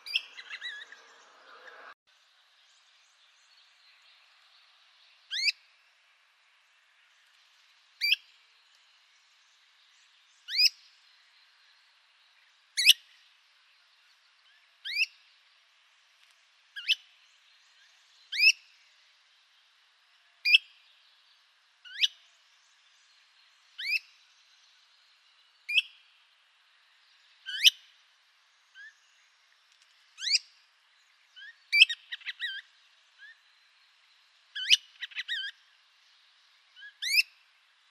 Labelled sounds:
Nutting's Flycatcher (Myiarchus nuttingi)
- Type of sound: dawn song